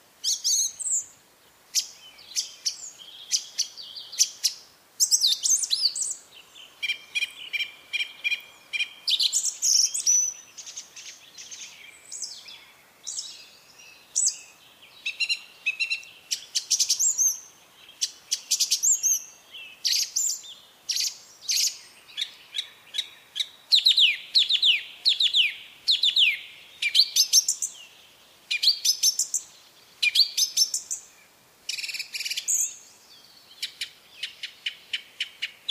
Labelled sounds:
Song Thrush (Turdus philomelos)
- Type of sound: song